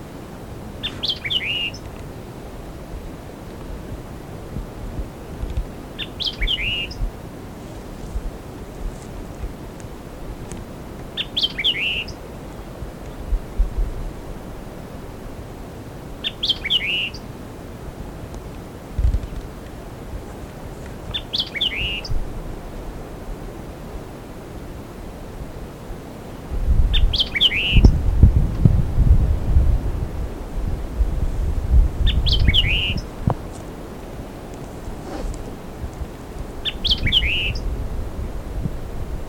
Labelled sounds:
White-eyed Vireo (Vireo griseus)
- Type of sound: song